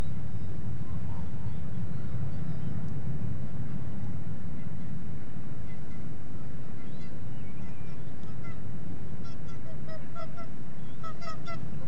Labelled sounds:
Whooper Swan (Cygnus cygnus)
- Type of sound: flight call
- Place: Carne, Wexford, County Wexford, Ireland
- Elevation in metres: 0
- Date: 2022-11-25 07:30